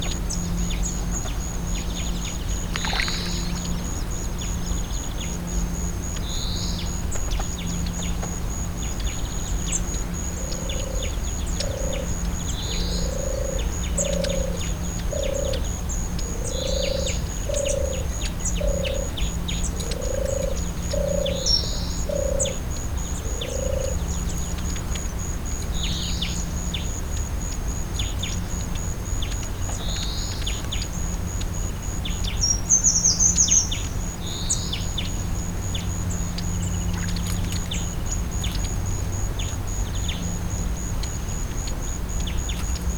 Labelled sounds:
European Greenfinch (Chloris chloris)
- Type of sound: song
- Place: Mata Nacional das Dunas de Vila Real de Santo António (near Vila Real de Santo António), Vila Real de Santo António, Faro, Portugal
- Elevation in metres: 0
- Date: 2019-06-28 11:06